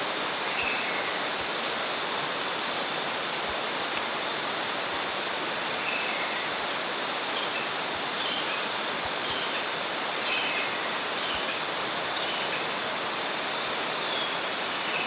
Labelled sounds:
Yellow-bellied Tanager (Ixothraupis xanthogastra)
- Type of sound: call